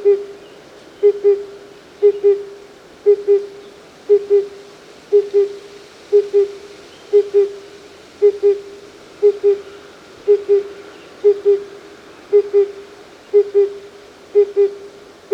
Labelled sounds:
Oriental Cuckoo (Cuculus optatus)